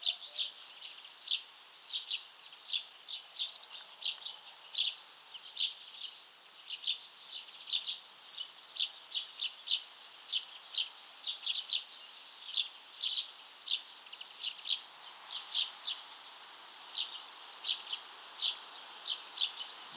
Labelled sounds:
Eurasian Tree Sparrow (Passer montanus)